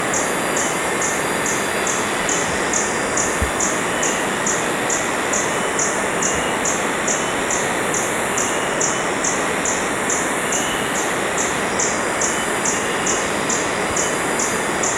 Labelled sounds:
Javan Sunbird (Aethopyga mystacalis)
- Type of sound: call
- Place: Carita, West Java, Indonesia
- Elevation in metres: 240
- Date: 1996-04-01